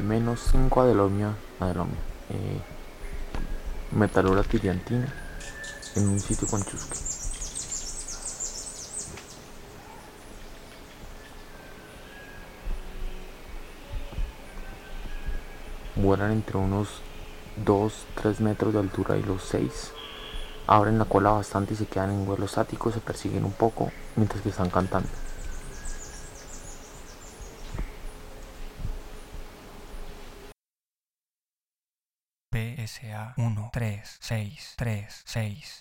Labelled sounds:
Tyrian Metaltail (Metallura tyrianthina)